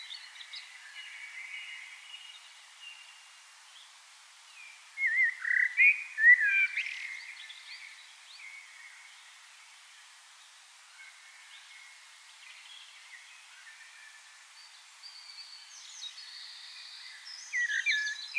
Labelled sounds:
Common Blackbird (Turdus merula)
- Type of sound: song